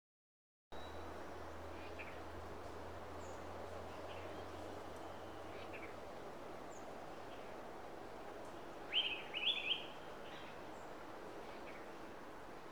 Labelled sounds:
Araripe Manakin (Antilophia bokermanni)
- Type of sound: song
- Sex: male
- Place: Fonte Guaribas, Crato, Ceará, Brazil
- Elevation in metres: 750
- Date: 2018-11-18 14:00